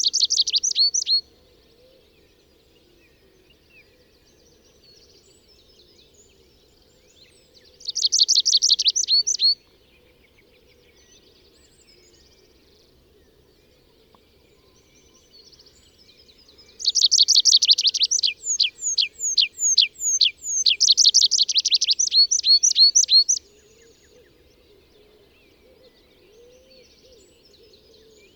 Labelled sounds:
Tree Pipit (Anthus trivialis)
- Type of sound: song